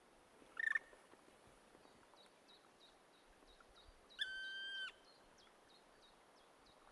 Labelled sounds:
Black Woodpecker (Dryocopus martius)
- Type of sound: call
- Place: Ripollès (near Queralbs), Girona, Catalunya, Spain
- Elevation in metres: 2100
- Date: 2019-05-26 16:30